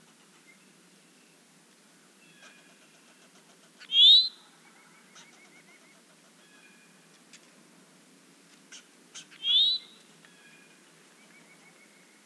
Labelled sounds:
Eastern Towhee (Pipilo erythrophthalmus)